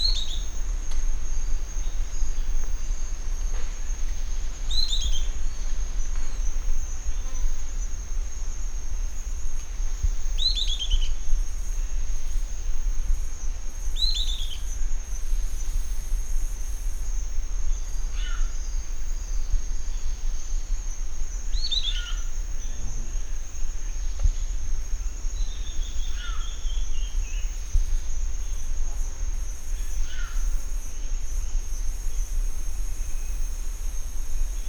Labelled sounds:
Scaled Antbird (Drymophila squamata)
- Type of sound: call